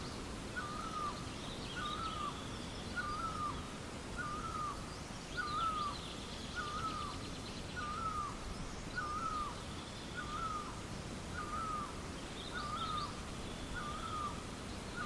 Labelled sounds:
Great Barbet (Psilopogon virens)